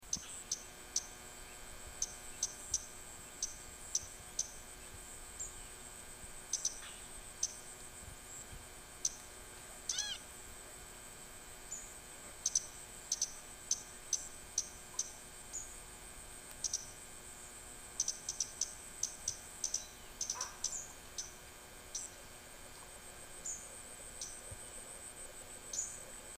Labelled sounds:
Scarlet-backed Flowerpecker (Dicaeum cruentatum)
- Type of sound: call, calls perched
- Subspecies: cruentatum
- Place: Sorng Rokavorn Community Forest, Oddar Meanchey Province, Cambodia
- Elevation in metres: 60
- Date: 2010-11-22 10:30